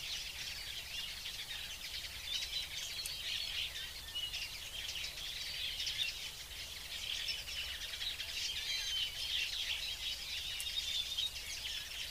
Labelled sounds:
Common Linnet (Linaria cannabina)